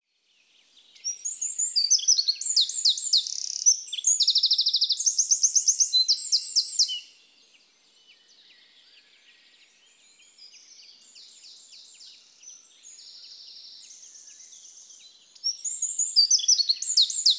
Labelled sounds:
Eurasian Wren (Troglodytes troglodytes)
- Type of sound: song
- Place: Coudons, Aude, Occitanie, France
- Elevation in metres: 1200
- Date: 2021-05-16 07:10